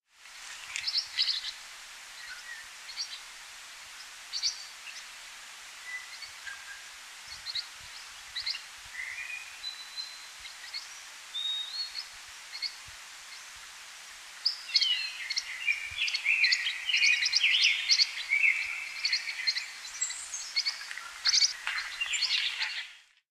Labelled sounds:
Yellow-faced Parrotlet (Forpus xanthops)
- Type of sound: call
- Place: Balsas area, Amazonas, Peru
- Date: 2008-01-08 08:30
- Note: ID certainty 100%. (Archiv. tape 527 side A track 133 seq. A)